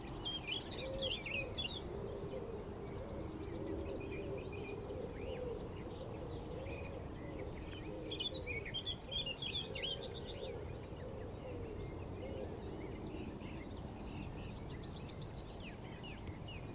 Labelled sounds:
Yellowhammer (Emberiza citrinella)
- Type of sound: song
- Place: Peine (near Edemissen), Niedersachsen, Germany
- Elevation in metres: 60
- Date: 2021-05-09 07:25